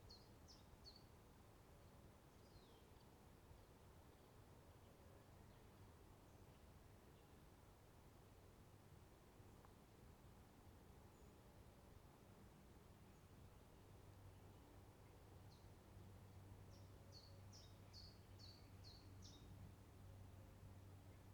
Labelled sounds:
Common Chiffchaff (Phylloscopus collybita)